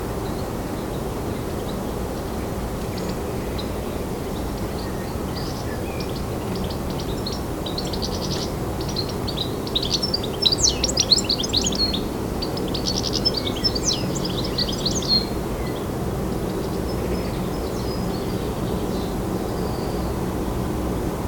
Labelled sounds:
European Goldfinch (Carduelis carduelis)
- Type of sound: flight call, song
- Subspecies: britannica
- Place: Great Britain (near Shirley), West Midlands, England, United Kingdom
- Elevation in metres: 130
- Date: 2021-07-13 05:00
- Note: Recorded over a suburban garden during the breeding season where they breed. Gain +20 to lift volume but no other modifications